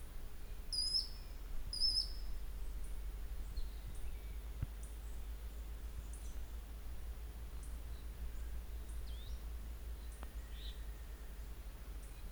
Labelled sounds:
Ochre-lored Flatbill (Tolmomyias flaviventris)
- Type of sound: song
- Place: Metetí, Darién, Panama
- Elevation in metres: 50
- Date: 2017-05-24 09:06
- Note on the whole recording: Here I joined several recordings of the same bird taken over about 3 minutes